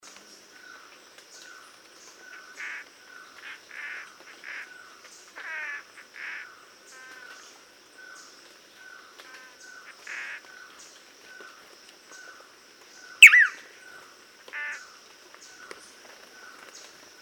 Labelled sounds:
Blue Manakin (Chiroxiphia caudata)
- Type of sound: call, song
- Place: Ubatuba, SP. Folha Seca, Brazil
- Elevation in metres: 10
- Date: 2006-03-11 08:02